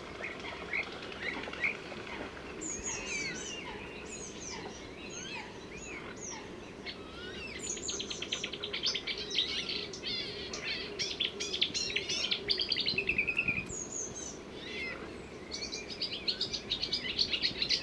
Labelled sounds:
Marsh Warbler (Acrocephalus palustris)
- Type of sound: song